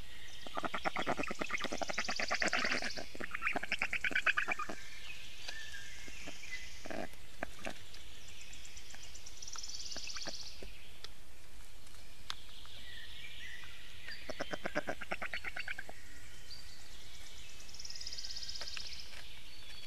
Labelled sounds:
Black Stork (Ciconia nigra)